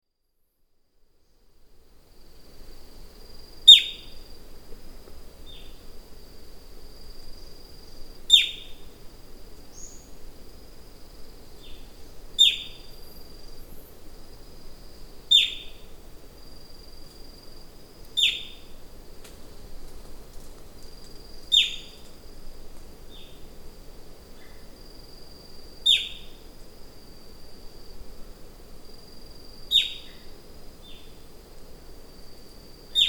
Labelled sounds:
Rufous-capped Antthrush (Formicarius colma)
- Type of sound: call
- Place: Poções, Bahia, Brazil
- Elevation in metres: 1000
- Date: 2021-06-14 4:50